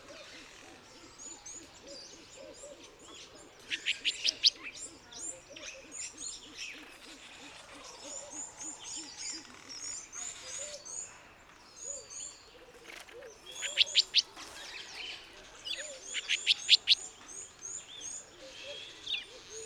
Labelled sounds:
Green-backed Eremomela (Eremomela canescens)